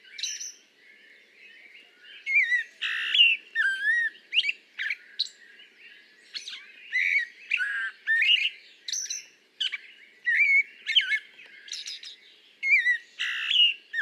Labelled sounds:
Rufous-backed Thrush (Turdus rufopalliatus)
- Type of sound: song